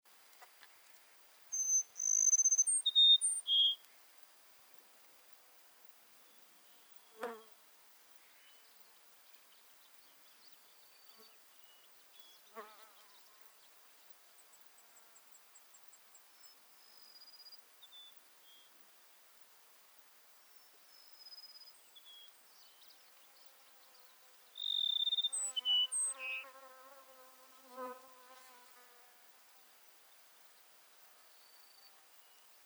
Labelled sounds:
Cassin's Sparrow (Peucaea cassinii)
- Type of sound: call, flight song, song
- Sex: female
- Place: East Turkey Creek outflow, Chiricahua Mountains, Cochise County, Arizona, United States
- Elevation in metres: 1400
- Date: 2010-09-01 08:19
- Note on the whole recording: songs of Individual No 2, first a flight song, at :50 a flight song, high-pitched female seep series given at several points in the middle, ending with a vigorous flight chatter between birds No 1 and 2